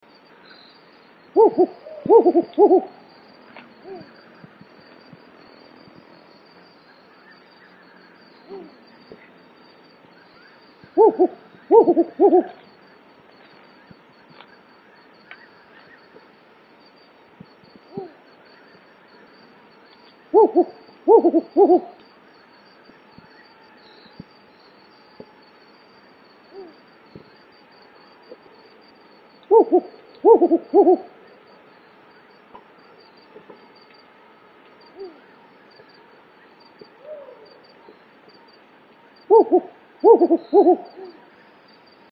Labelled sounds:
African Wood Owl (Strix woodfordii)
- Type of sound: song
- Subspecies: nigricantior
- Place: Arabuko-Sokoke Forest, Kenya
- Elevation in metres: 60
- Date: 2009-07-02